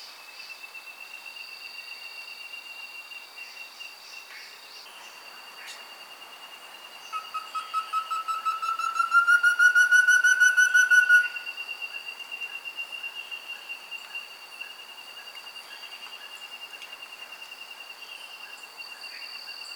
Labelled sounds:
Black-headed Antthrush (Formicarius nigricapillus)
- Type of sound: song